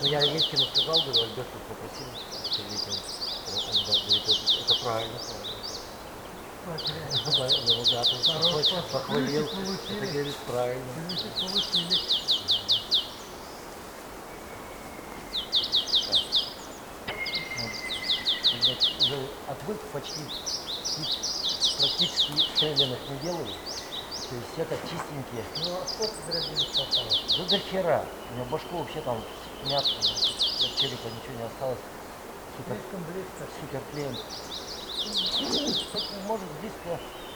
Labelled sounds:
Marsh Tit (Poecile palustris)
- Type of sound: song